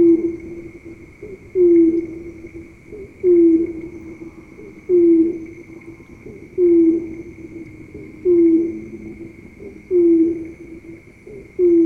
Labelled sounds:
Japanese Night Heron (Gorsachius goisagi)
- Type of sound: song